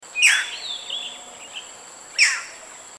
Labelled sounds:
Striated Heron (Butorides striata)
- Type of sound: flight call
- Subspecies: javanica
- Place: Malaysia - Mangroves west of Port Dickson, Negeri Sembilan, Malaysia
- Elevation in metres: 10
- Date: 2016-04-05 08:08